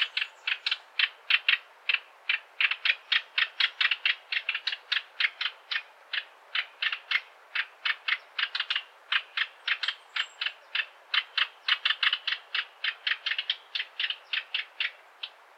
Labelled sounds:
Plain-tailed Wren (Pheugopedius euophrys)
- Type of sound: call